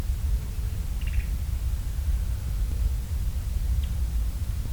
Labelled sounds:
Rusty-fronted Tody-Flycatcher (Poecilotriccus latirostris)
- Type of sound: call, song
- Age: adult
- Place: Hidrolândia, Mata do bacuri - Goiás, Brazil
- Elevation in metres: 750
- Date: 2023-06-18 7:25
- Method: in the hand